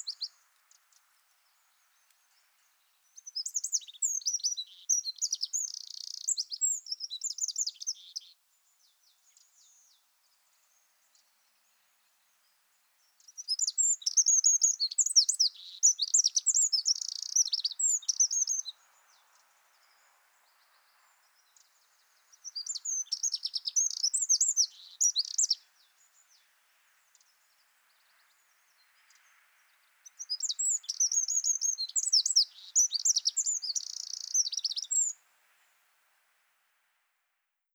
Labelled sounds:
Eurasian Wren (Troglodytes troglodytes)
- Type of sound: song